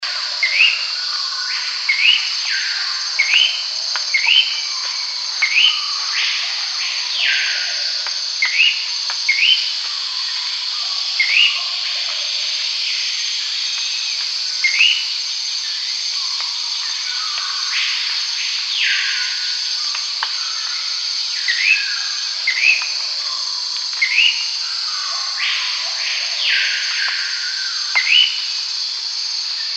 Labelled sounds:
Snow-capped Manakin (Lepidothrix nattereri)
- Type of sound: song
- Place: TI Coatá-Laranjal, south of Borba, AM, Brazil
- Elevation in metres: 30
- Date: 2006-02-09 07:50
- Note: Song from male